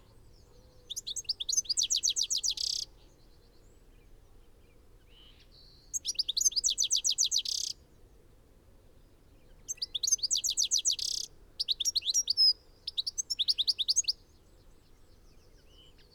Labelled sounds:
European Goldfinch (Carduelis carduelis)